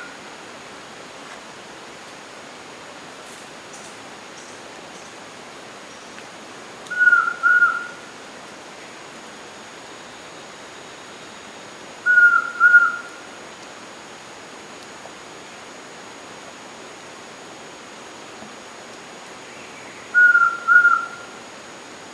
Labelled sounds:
East Brazilian Pygmy Owl (Glaucidium minutissimum)
- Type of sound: song